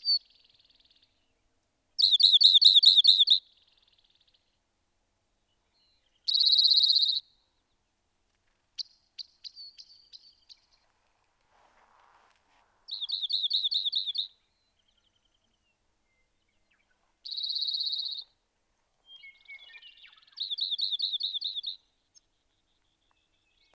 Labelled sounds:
Rock Wren (Salpinctes obsoletus)
- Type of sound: song